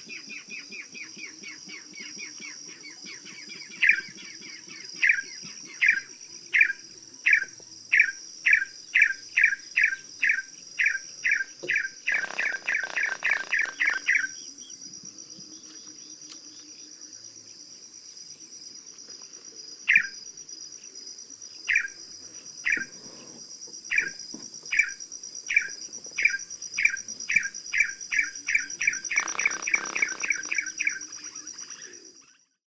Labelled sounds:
Little Rush Warbler (Bradypterus baboecala)
- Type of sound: song